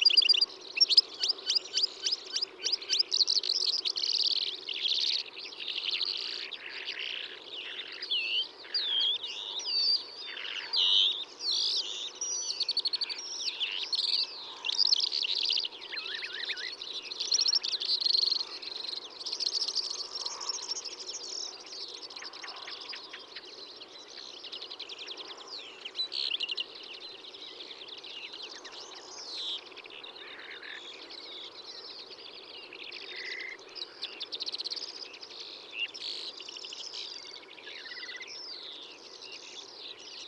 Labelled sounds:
Calandra Lark (Melanocorypha calandra)